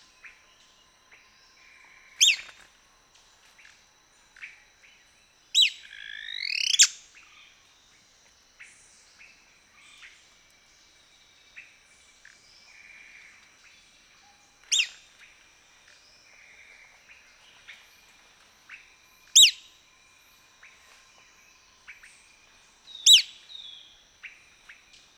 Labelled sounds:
Yellow-throated Spadebill (Platyrinchus flavigularis)